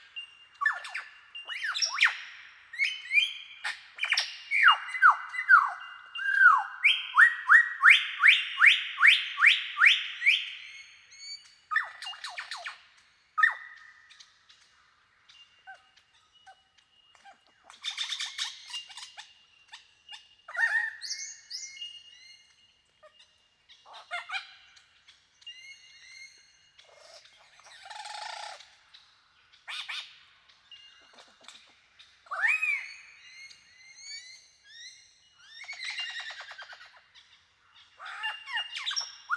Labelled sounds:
Superb Lyrebird (Menura novaehollandiae)